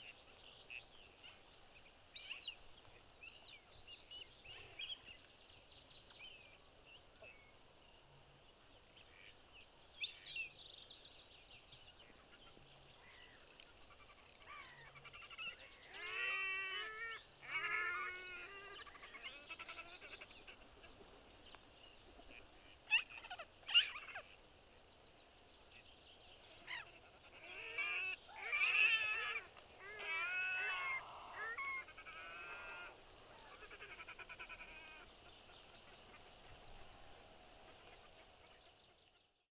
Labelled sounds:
Red-necked Grebe (Podiceps grisegena)